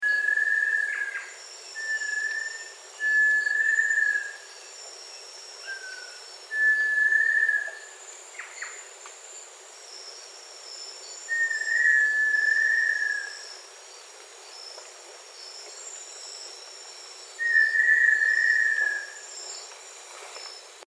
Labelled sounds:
Little Tinamou (Crypturellus soui)
- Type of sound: duet, song
- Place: Santa Terezinha do Tocantins, State of Tocantins, Brazil
- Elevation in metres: 400
- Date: 2009-05-13 07:00